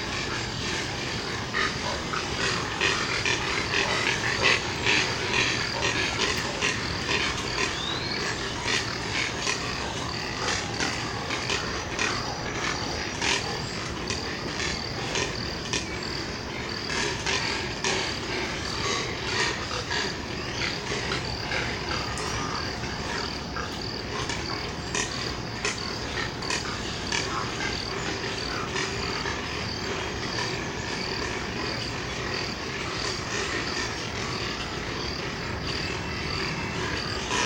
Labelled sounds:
Neotropic Cormorant (Nannopterum brasilianum)
- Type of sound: song